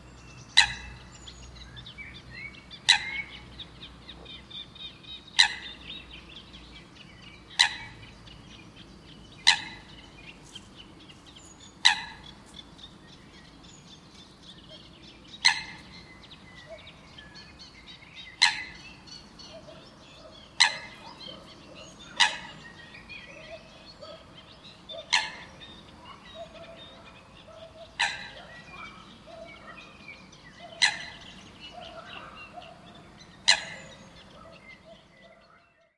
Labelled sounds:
Eurasian Coot (Fulica atra)
- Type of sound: alarm call